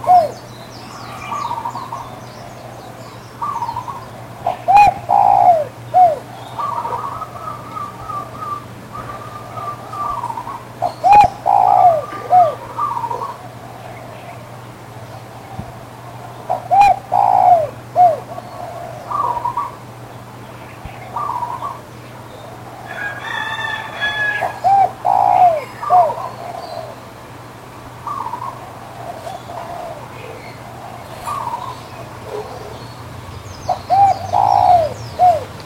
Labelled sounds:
Spotted Dove (Spilopelia chinensis)
- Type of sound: song